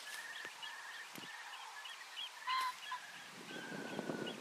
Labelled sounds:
Eurasian Curlew (Numenius arquata)
- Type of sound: call
- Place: Yorkshire Dales National Park, United Kingdom
- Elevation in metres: 460
- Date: 2014-06-11 12:00